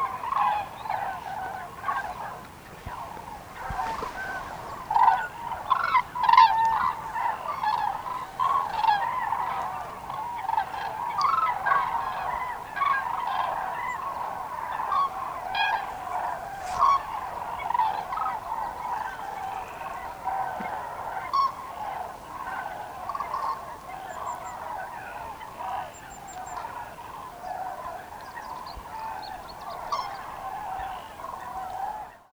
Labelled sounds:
Common Crane (Grus grus)
- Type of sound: flight call